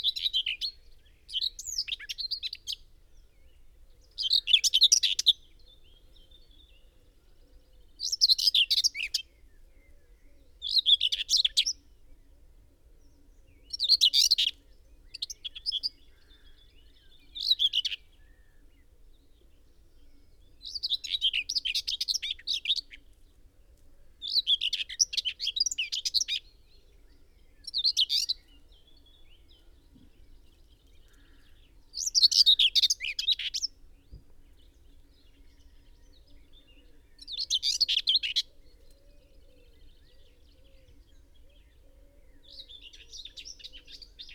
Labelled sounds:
Common Whitethroat (Curruca communis)
- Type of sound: song